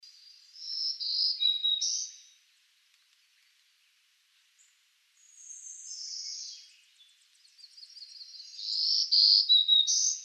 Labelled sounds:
Black-throated Green Warbler (Setophaga virens)
- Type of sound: song
- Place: Moberly Lake Provincial Park, near Chetwynd, British Columbia, Canada
- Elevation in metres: 700
- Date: 2014-06-20 07:29
- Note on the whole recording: Individual No 3 recorded here today; mostly Black-throated Green in appearance, but small amount of yellow in center of breast on close view, and small amount of black in center of cheek, but back green and unstreaked and generally like Black-throated Green; in known hybrid zone (Toews et al. J. Avian Bio. 2011); song much more like Townsend's